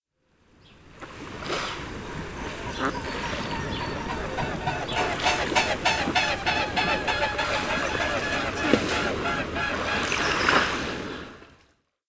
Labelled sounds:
Mute Swan (Cygnus olor)
- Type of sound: wing noise in flight
- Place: Lido Campanello - Lido Ronchi, Verona, Veneto, Italy
- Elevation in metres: 70
- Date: 2008-05-24 10:00